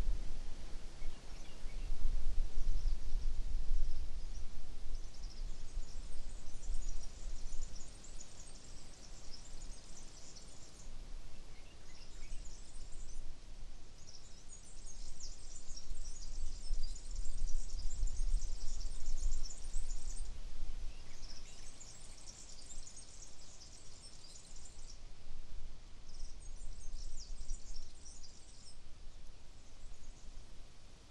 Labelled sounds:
European Serin (Serinus serinus)
- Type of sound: song